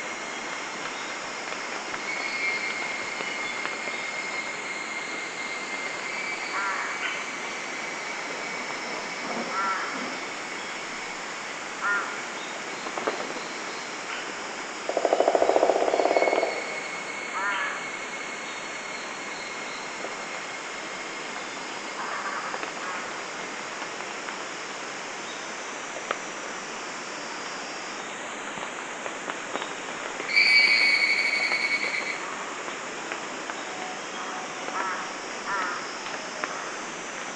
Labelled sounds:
White-backed Woodpecker (Dendrocopos leucotos)